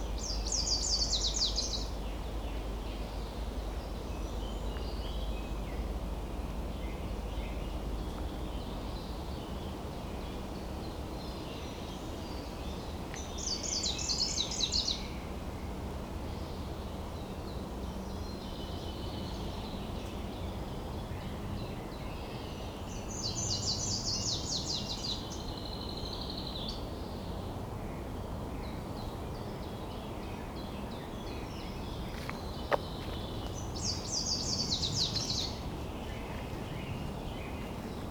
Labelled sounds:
Greenish Warbler (Phylloscopus trochiloides)
- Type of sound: song